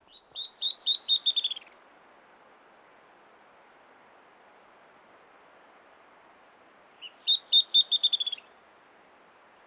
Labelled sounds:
Line-cheeked Spinetail (Cranioleuca antisiensis)
- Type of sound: song
- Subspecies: baroni
- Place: Laguna de Llanganuco, Cordillera Blanca, Peru
- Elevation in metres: 3800
- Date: 2018-03-13 16:00